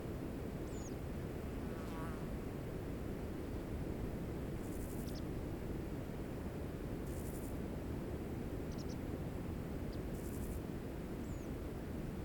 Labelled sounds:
Red-throated Pipit (Anthus cervinus)
- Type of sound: flight call
- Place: Besh Barmag, Azerbaijan
- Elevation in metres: -10
- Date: 2018-10-10 08:00